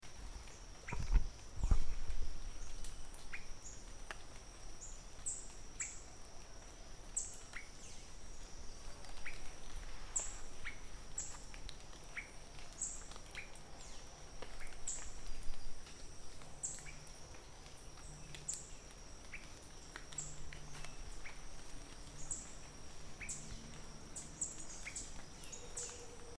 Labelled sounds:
Swainson's Thrush (Catharus ustulatus)
- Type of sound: call
- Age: adult
- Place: RN Planalto, Colombia
- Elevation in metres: 1300
- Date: 2022-12-27 12:00